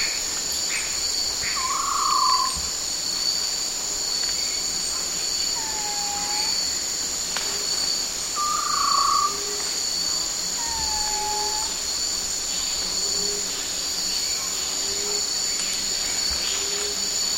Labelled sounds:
Green Broadbill (Calyptomena viridis)